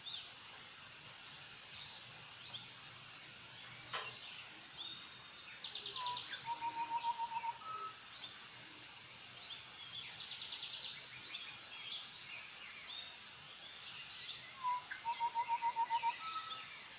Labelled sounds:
Rufous-and-white Wren (Thryophilus rufalbus)
- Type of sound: song